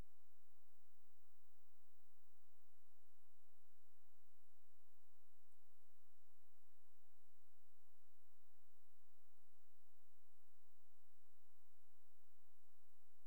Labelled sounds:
Macpherson's Striped Bush-cricket (Odontura macphersoni)